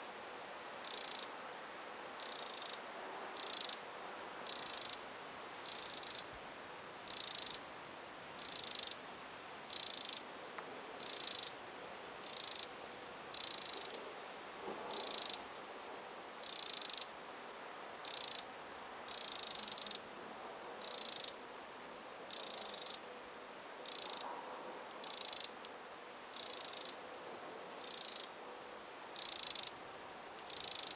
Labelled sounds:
Eurasian Wren (Troglodytes troglodytes)
- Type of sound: alarm call